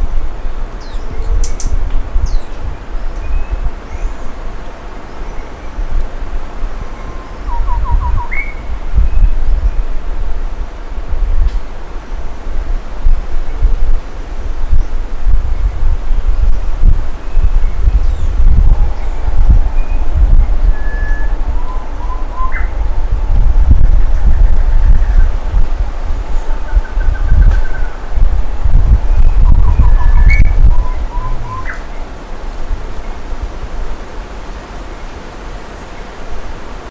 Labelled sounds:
Niceforo's Wren (Thryophilus nicefori)
- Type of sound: song